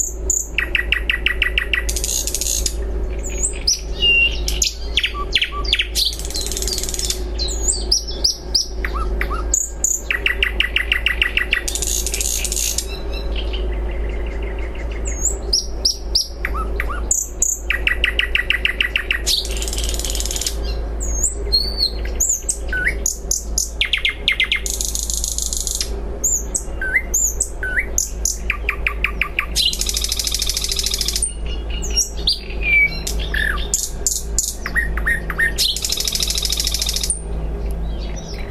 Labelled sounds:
Thrush Nightingale (Luscinia luscinia)
- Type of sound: song